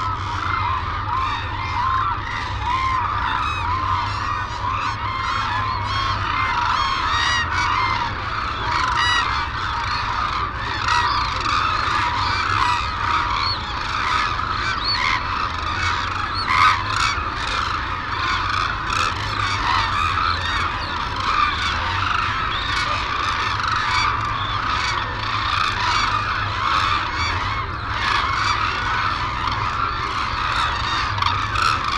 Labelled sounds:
Hooded Crane (Grus monacha)